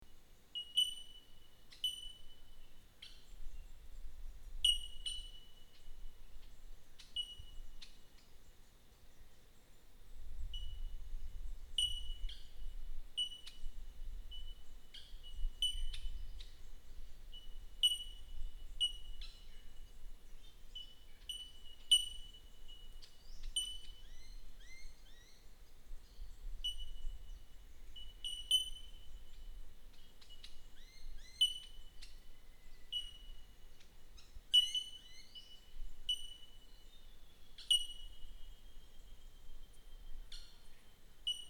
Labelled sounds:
Bell Miner (Manorina melanophrys)
- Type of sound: call
- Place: Glenorie, New South Wales, Australia
- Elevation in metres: 10
- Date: 2012-12-22 09:00